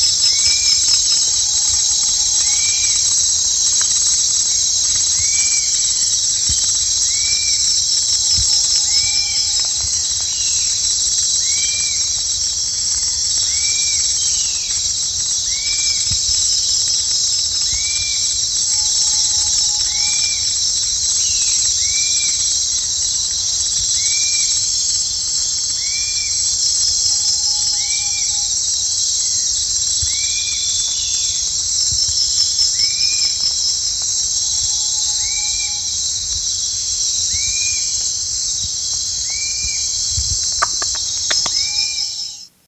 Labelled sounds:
Purplish Jacamar (Galbula chalcothorax)
- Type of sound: call